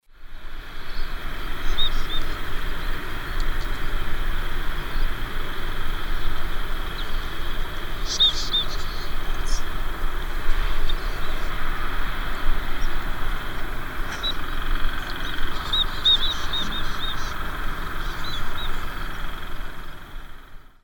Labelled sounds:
White-cheeked Pintail (Anas bahamensis)
- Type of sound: display call
- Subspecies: rubrirostris
- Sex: male
- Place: Guayas: "Ecuasal", near Salinas, Santa Elena Peninsula, Ecuador
- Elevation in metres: 10
- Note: Moore et al. 2013: Bird Sounds of Ecuador DVD From ground. Edited